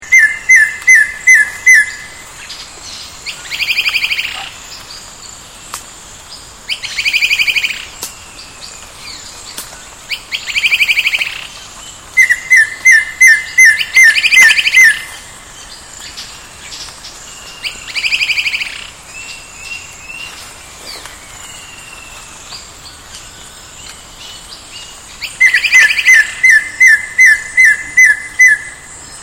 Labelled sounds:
Goeldi's Antbird (Percnostola goeldii)
- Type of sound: song
- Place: Sachavacayoc Lodge, Tambopata, Peru
- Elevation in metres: 270
- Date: 2003-09-30 5:50